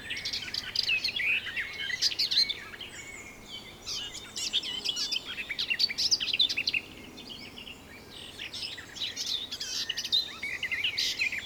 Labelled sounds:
Garden Warbler (Sylvia borin)
- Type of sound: song